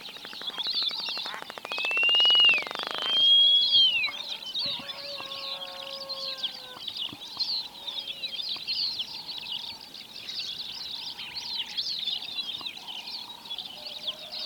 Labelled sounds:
Cape Clapper Lark (Mirafra apiata)
- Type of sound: song